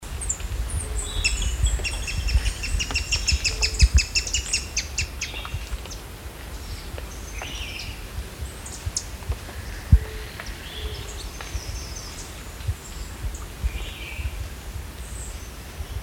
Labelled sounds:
Streak-capped Spinetail (Cranioleuca hellmayri)
- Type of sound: call
- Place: Magdalena: San Lorenzo ridge, Sierra Nevada de Santa Marta, Colombia
- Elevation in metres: 2175
- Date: 2007-02-11 07:35
- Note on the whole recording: Humid forest. Krabbe (2008) cut 5. Tape reference: A 442-458